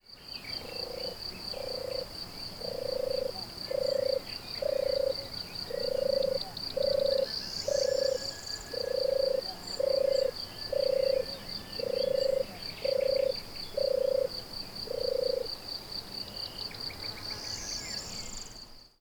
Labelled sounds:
European Turtle Dove (Streptopelia turtur)
- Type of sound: song
- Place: Labarthe-Bleys, Tarn, Occitanie, France
- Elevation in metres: 170
- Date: 2017-05-28 19:45
- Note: Same bird as XC392900 and XC392901. High-pass filtered (300Hz, 6dB)